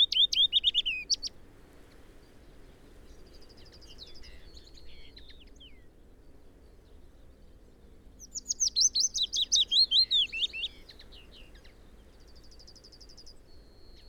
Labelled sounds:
Willow Warbler (Phylloscopus trochilus)
- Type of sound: song